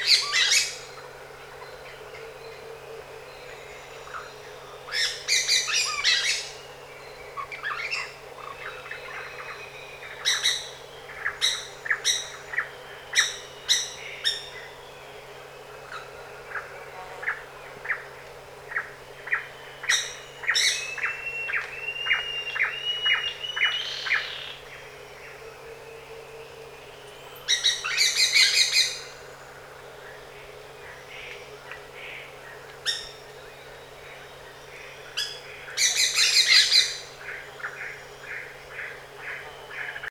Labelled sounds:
Santarem Parakeet (Pyrrhura amazonum)
- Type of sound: call